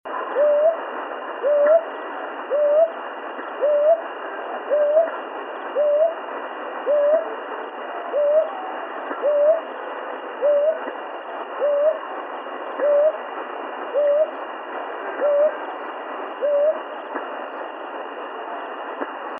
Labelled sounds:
Hume's Hawk-Owl (Ninox obscura)
- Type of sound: song
- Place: Lamia Bay, Kalipur, North and Middle Andaman, Andaman and Nicobar Islands, India
- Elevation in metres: 20
- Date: 2014-12-27 17:30
- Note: One of three birds around habitation & arable land near forest edge. Recording filtered to remove excessive hiss